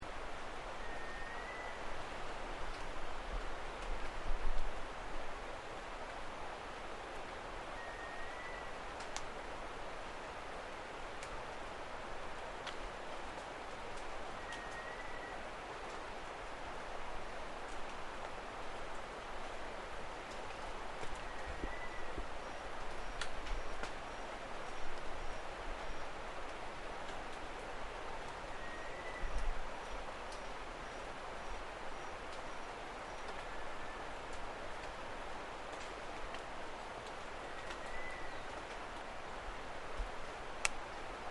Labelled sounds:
Little Tinamou (Crypturellus soui)
- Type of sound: song
- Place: Cabanas Copalinga, Zamora, Zamora-Chinchipe, Ecuador
- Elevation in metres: 1000
- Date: 2011-05-03 11:28
- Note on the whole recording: the quavering part of the song, from a fairly distant bird